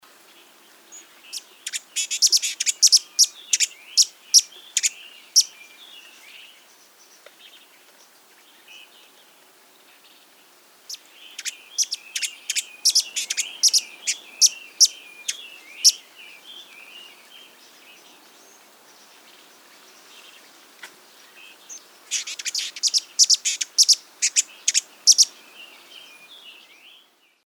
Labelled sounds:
Hyacinth Visorbearer (Augastes scutatus)
- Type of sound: Song
- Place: Parque Nacional da Serra do Cipó, Minas Gerais State, Brazil
- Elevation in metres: 1300
- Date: 2002-10-29 05:14
- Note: Rocky cerrado above the Hotel Chapeu do Sol. Male perched on small tree in bushy vegetation along a dry stream